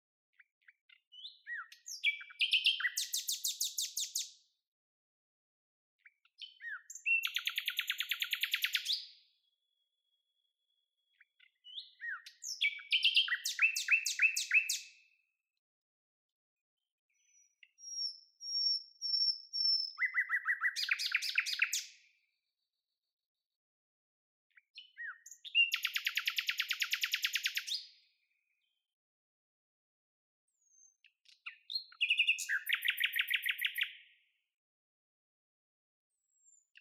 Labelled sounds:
Common Nightingale (Luscinia megarhynchos)
- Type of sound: song